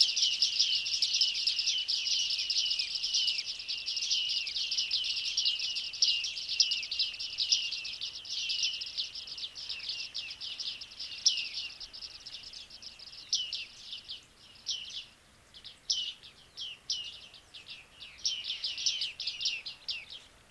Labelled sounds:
Bearded Reedling (Panurus biarmicus)
- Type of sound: call